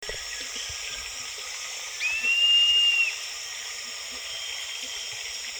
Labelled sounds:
Rusty-margined Flycatcher (Myiozetetes cayanensis)
- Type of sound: song
- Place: Purus River, Boca do Acre, State of Amazonas, Brazil
- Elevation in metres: 150
- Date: 2017-06-23 07:30
- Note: FCF02168 - Fonoteca Casa da Floresta